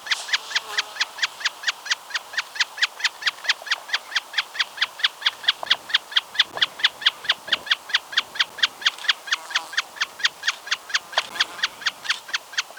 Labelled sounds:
Common Snipe (Gallinago gallinago)